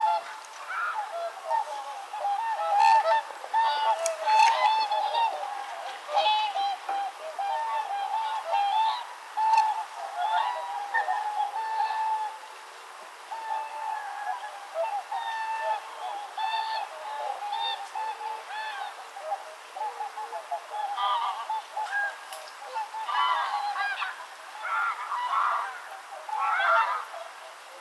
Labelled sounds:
Whooper Swan (Cygnus cygnus)
- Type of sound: call, duet
- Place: Stauwurzel O Apfeldorf, Landsberg am Lech, Oberbayern, Bayern, Germany
- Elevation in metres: 650
- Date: 2022-12-26 11:02